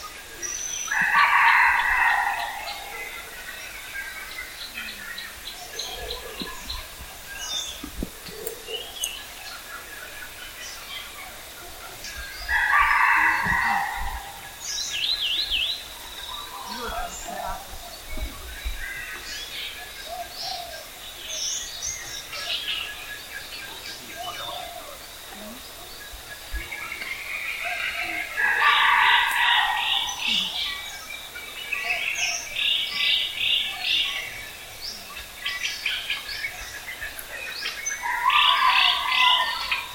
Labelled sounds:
Red Junglefowl (Gallus gallus)
- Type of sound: call
- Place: Tmat Boey, Preah Vihear Province, Cambodia
- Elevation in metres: 70
- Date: 2015-02-09 08:30